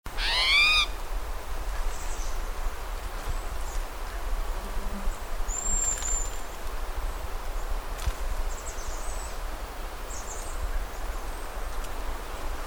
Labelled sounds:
Spotted Towhee (Pipilo maculatus)
- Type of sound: call
- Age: adult, nestling
- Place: Rocky Point Bird Observatory, Metchosin, Vancouver Island, BC, Canada
- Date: 2012-08-08 11:15
- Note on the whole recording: juvenile SPTO (no gape, full-length tail) giving high, thin, fairly level calls, and later giving mix of half-formed mew calls. Adult fully-formed mew calls at first. Recorded on a Marantz PMD661 recorder using a Sennheiser ME66 microphone